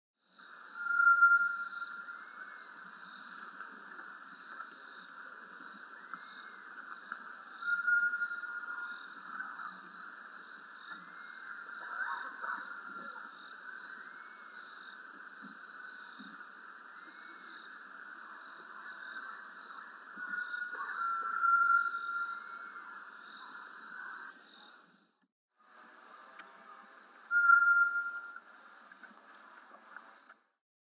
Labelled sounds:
Thicket Tinamou (Crypturellus cinnamomeus)
- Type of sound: call
- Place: El Balsamar, San Julian, Sonsonate, El Salvador
- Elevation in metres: 500
- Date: 2013-05-04 17:00
- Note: Recorded at El Balsamar, Cuisnahuat, Sonsonate. Amplified recording